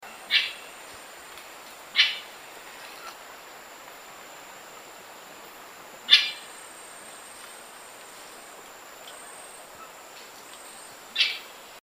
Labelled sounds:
Grey-winged Trumpeter (Psophia crepitans)
- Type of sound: call
- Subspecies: crepitans
- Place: Junglaven Lodge, Amazonas, Venezuela
- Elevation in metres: 120
- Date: 2009-03-09